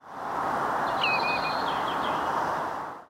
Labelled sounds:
Common Redshank (Tringa totanus)
- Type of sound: call, flight call, nocturnal flight call
- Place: Arrondissement Halle-Vilvoorde (near Linkebeek), Vlaams-Brabant, Vlaams Gewest, Belgium
- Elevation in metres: 40
- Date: 2023-05-05 04:57